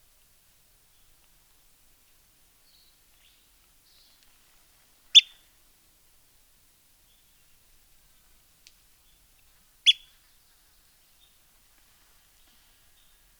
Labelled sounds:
Hammond's Flycatcher (Empidonax hammondii)
- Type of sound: call